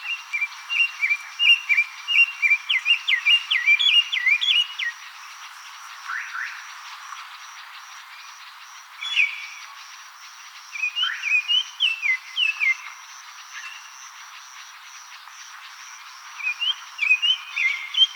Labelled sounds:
African Thrush (Turdus pelios)
- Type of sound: song